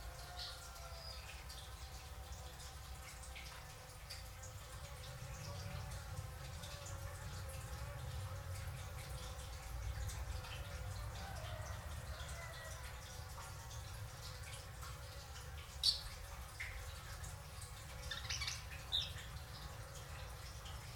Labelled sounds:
Eurasian Crag Martin (Ptyonoprogne rupestris)